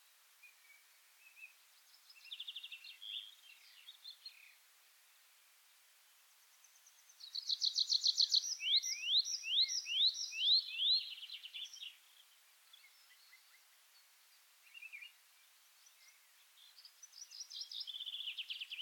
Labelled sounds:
Tree Pipit (Anthus trivialis)
- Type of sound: song